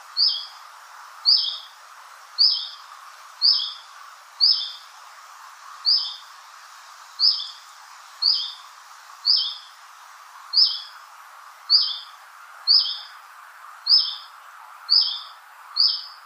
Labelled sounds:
Common Chiffchaff (Phylloscopus collybita)
- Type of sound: call